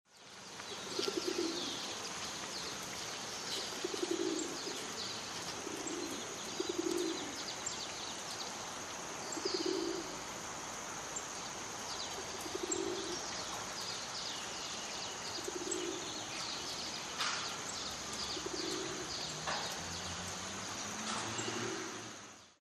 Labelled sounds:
Rock Dove (Columba livia)
- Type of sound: song
- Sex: male
- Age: adult
- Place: Macas, Morona Santiago, Ecuador
- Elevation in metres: 1000
- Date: 2019-11-10 10:00